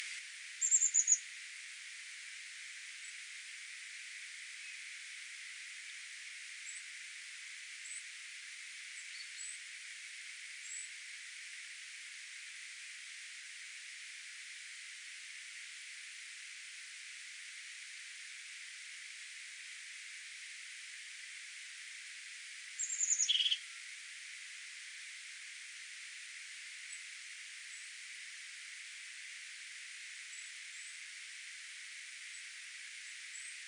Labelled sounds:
European Crested Tit (Lophophanes cristatus)
- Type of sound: call
- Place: Siebentischwald, Augsburg, Bavarian Swabia, Bavaria(katta 1), Germany
- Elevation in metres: 500
- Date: 2016-02-09 16:00
- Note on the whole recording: " diverse call" -- in mixed forest -- sound was trapped